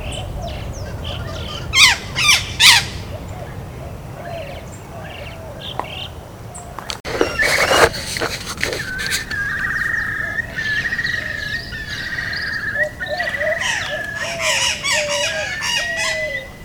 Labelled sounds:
White-fronted Amazon (Amazona albifrons)
- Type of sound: call